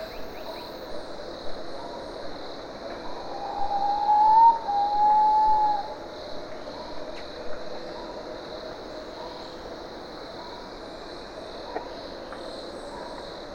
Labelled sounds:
Philippine Pitta (Erythropitta erythrogaster)
- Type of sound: song